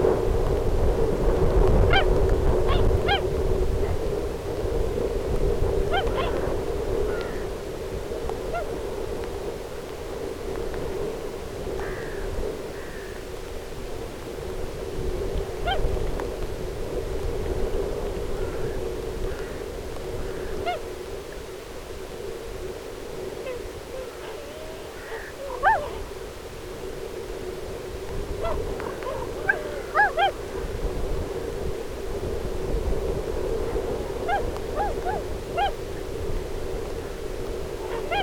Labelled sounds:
Tundra Swan (Cygnus columbianus)